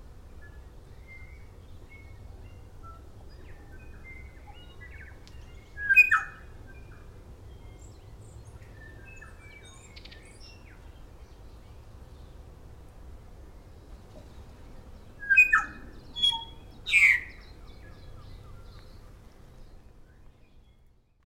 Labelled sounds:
New Zealand Bellbird (Anthornis melanura)
- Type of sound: call